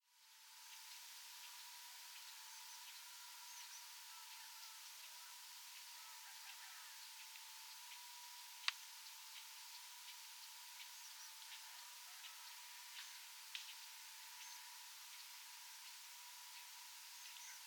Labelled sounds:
Tree Pipit (Anthus trivialis)
- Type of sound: nocturnal flight call
- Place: Cassen, Landes, Nouvelle-Aquitaine, France
- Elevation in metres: 50
- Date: 2020-08-11 06:18
- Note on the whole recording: group of 3-4 birds before dawn. Spotted flycatcher call at 1min. High pass filter (2000 Hz, 12dn), fade in, fade out, amplification +10db